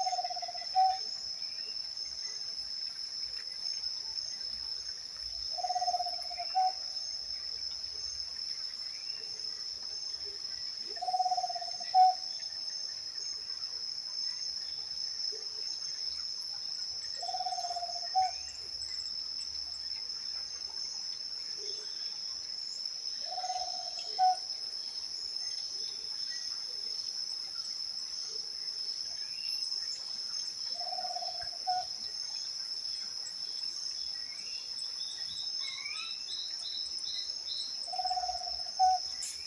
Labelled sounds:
Tropical Screech Owl (Megascops choliba)
- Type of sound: song